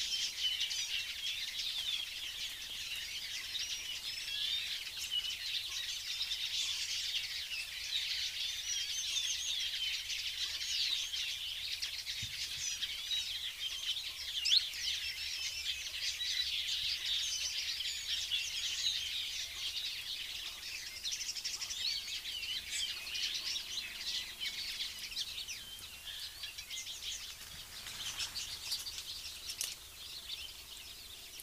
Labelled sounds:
Common Linnet (Linaria cannabina)